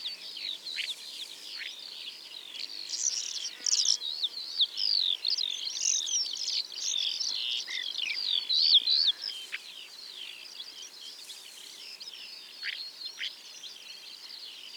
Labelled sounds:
Calandra Lark (Melanocorypha calandra)
- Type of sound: flight call
- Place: Saint-Martin-de-Crau, Bouches-du-Rhône, Provence-Alpes-Côte d'Azur, France
- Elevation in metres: 20
- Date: 2018-04-14 08:00